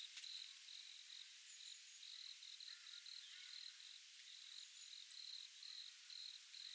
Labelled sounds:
Tristram's Bunting (Emberiza tristrami)
- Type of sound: call
- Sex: female
- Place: Pocheon-si, Gyeonggi-do, South Korea
- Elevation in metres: 110
- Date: 2014-10-22 10:00